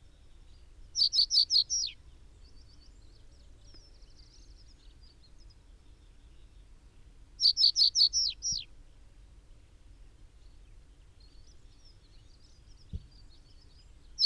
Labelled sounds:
Common Reed Bunting (Emberiza schoeniclus)
- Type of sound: song